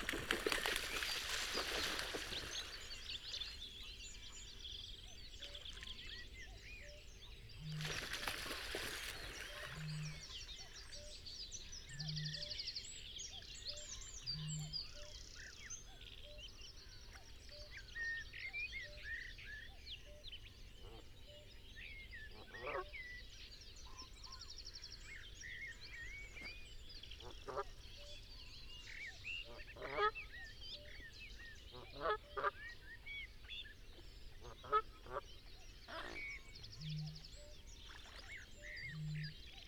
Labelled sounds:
Canada Goose (Branta canadensis)